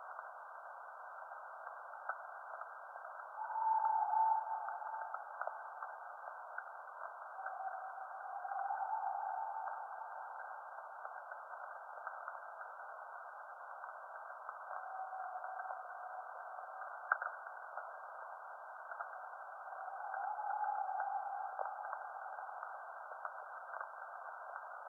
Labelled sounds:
Tawny Owl (Strix aluco)
- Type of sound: song